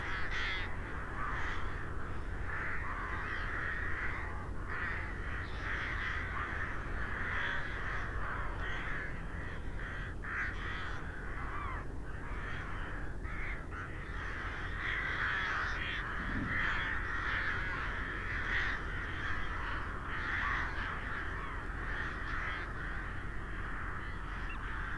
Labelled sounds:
Rook (Corvus frugilegus)
- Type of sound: call, flight call
- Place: Ryedale District (near Helperthorpe), North Yorkshire, England, United Kingdom
- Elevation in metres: 100
- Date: 2015-12-21 08:32